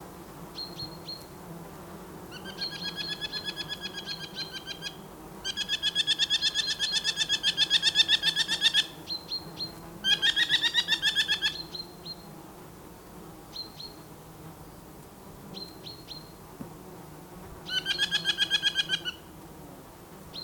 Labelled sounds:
Merlin (Falco columbarius)
- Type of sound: alarm call
- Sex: female
- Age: adult
- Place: Kielder Forest, Northumberland, England, United Kingdom
- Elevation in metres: 200
- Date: 1984-07-15 11:30
- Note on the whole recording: female alarm call to recordist. Under licence